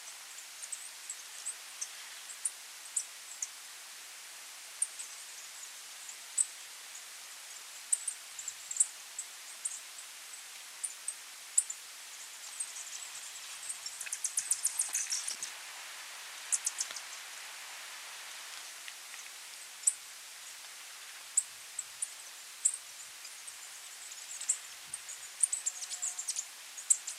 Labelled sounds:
White-browed Conebill (Conirostrum ferrugineiventre)